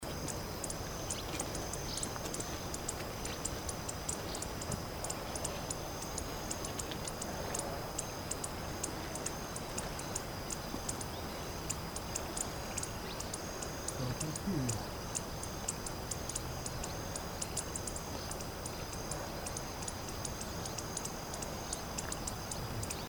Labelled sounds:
Santa Marta Woodstar (Chaetocercus astreans)
- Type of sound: call
- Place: El Dorado Lodge, Santa Marta, Magdalena, Colombia
- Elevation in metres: 1900
- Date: 2013-07-18 06:00
- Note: Macho vocalizando, mientras forrajeaba en flores de aboutilon, cercanas a los bebederos de colibries del dorado lodge